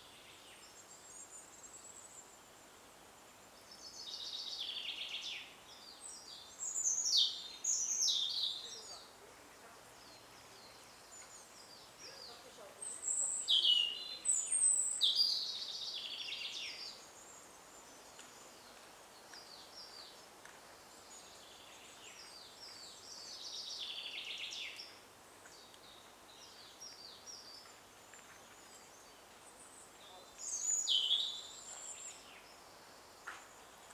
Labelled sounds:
European Robin (Erithacus rubecula)
- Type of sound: song